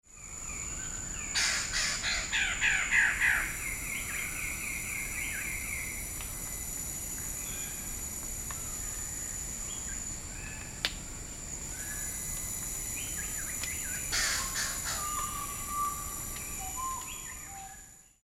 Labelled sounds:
Magnificent Bird-of-paradise (Diphyllodes magnificus)
- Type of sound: call
- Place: Upper Strickland, Western Province, Papua New Guinea
- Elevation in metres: 250
- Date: 2008-03-29 11:30